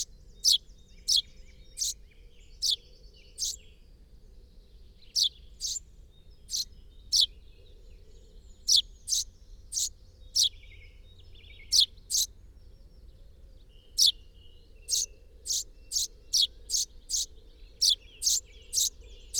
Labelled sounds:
Eurasian Tree Sparrow (Passer montanus)
- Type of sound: call